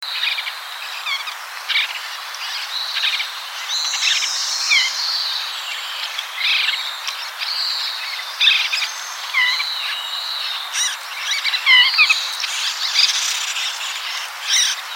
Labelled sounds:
White-breasted Nuthatch (Sitta carolinensis)
- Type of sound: begging call, call
- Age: adult, nestling
- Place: Kelley Point Park, North Portland, Multnomah County, Oregon, United States
- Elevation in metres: 10
- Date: 2019-06-02 12:52
- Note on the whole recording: Nestlings in nest cavity. Adult feeding